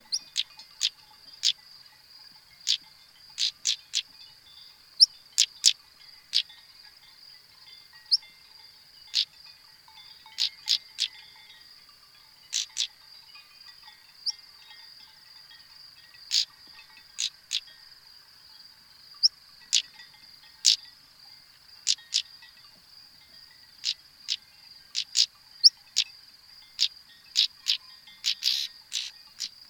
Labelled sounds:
European Stonechat (Saxicola rubicola)
- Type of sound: call
- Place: Ascain, Pyrénées-Atlantiques, Nouvelle-Aquitaine, France
- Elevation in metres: 550
- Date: 2017-05-23 22:06